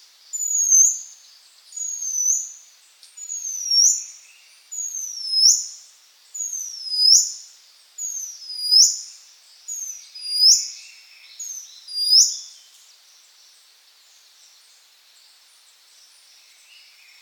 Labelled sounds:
Brazilian Laniisoma (Laniisoma elegans)
- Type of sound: song